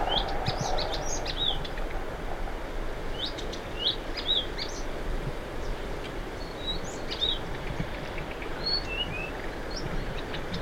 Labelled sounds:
Blyth's Reed Warbler (Acrocephalus dumetorum)
- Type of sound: song